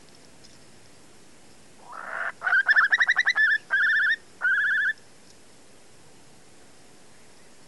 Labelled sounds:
Eurasian Curlew (Numenius arquata)
- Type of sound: nocturnal flight call, song
- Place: Ballycotton, County Cork, Ireland
- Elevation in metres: 0
- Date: 2022-08-21 02:00